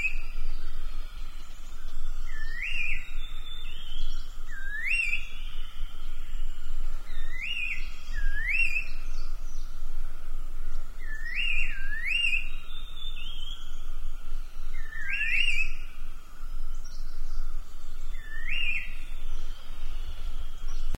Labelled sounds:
Chestnut-crowned Laughingthrush (Trochalopteron erythrocephalum)
- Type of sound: song